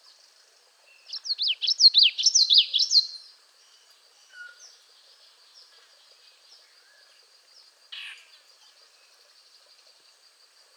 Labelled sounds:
Common Yellowthroat (Geothlypis trichas)
- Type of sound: song